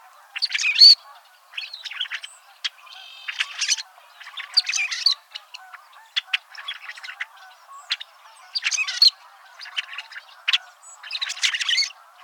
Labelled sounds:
Rusty Blackbird (Euphagus carolinus)
- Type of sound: call, song
- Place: Horicon Marsh, Dodge Co, Wisconsin, United States
- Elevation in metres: 262
- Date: 2010-10-10 07:30